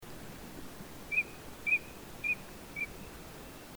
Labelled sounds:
Eurasian Teal (Anas crecca)
- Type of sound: flight call
- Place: Noteć Forest (near Chlebowo), Wielkopolskie Voivodeship, Poland
- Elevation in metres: 70
- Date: 2014-04-01 20:00
- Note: habitat: swampy meadow surrounded by temperate coniferous forest